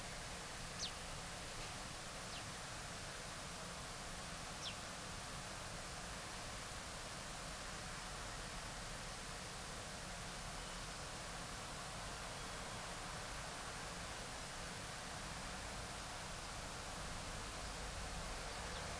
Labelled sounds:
Tawny Pipit (Anthus campestris)
- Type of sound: call, flight call, nocturnal flight call
- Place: Rochefort, Charente-Maritime, Nouvelle-Aquitaine, France
- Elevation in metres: 10
- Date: 2023-09-12 05:50